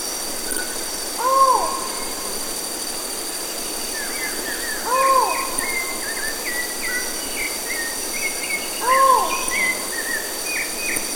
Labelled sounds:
Collared Forest Falcon (Micrastur semitorquatus)
- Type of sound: song